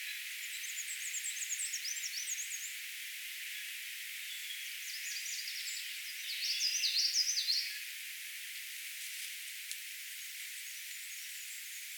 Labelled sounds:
Black-and-white Warbler (Mniotilta varia)
- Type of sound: song
- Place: Great SWamp NWR, Morris County, New Jersey, United States
- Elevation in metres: 70
- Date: 2022-04-29 08:00